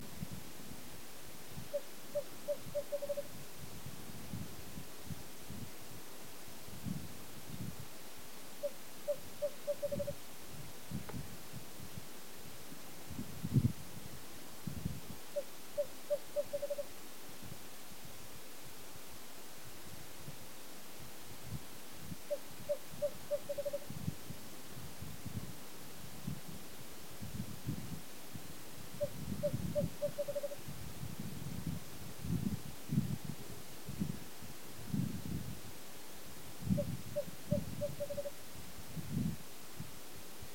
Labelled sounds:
Western Screech Owl (Megascops kennicottii)
- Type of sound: song
- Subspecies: yumanensis
- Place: Black Meadow Wash, San Bernardino, California, United States
- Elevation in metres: 260
- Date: 2013-04-05 20:30
- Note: Responding to whistled imitation. Habitat is fairly sparsely vegetated Sonoran desert wash, variably canyon-like with high walls in places